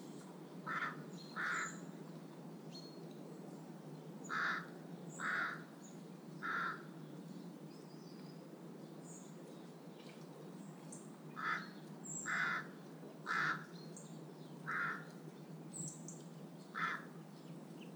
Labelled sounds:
Carrion Crow (Corvus corone)